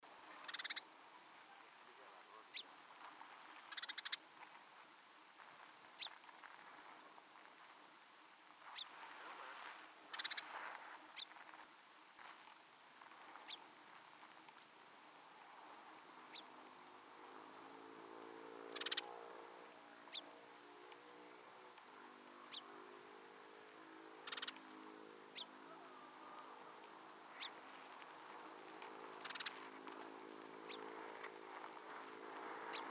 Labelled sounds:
Desert Sparrow (Passer simplex)
- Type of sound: song
- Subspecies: saharae
- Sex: male
- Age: adult
- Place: N Erg Chebbi, Tisserdmine, Errachidia Province, Drâa-Tafilalet, Morocco
- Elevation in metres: 750
- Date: 2022-12-09 16:04